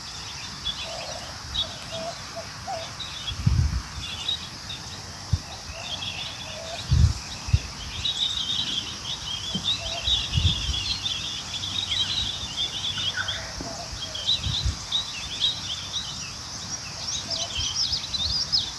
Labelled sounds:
Chestnut-breasted Mannikin (Lonchura castaneothorax)
- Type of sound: song
- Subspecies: castaneothorax
- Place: Moth Block (Casuarina Coastal Reserve Land Care Group) (near Tiwi), Darwin Municipality, Northern Territory, Australia
- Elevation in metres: 10
- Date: 2021-12-01 07:31